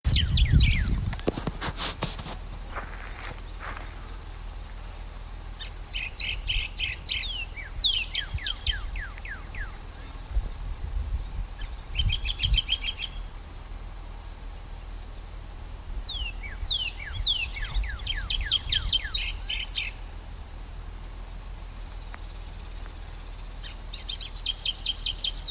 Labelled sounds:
Pyrrhuloxia (Cardinalis sinuatus)
- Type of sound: song
- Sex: male
- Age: adult
- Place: Trent, Taylor County, Texas, United States
- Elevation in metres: 550
- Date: 2021-07-19 20:00
- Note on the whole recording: Amplified. Changed from Mp4 to mp3. The canyon towhee song is nearly as prominent as the pyrrhuloxia song